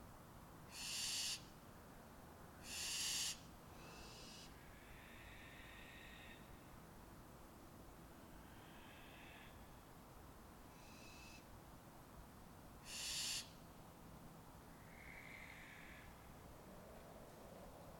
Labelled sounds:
Western Barn Owl (Tyto alba)